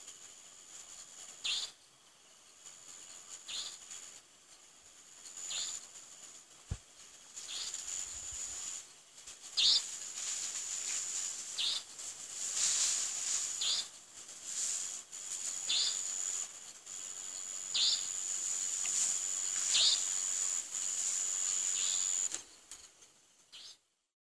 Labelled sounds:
Savanna Nightjar (Caprimulgus affinis)
- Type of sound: call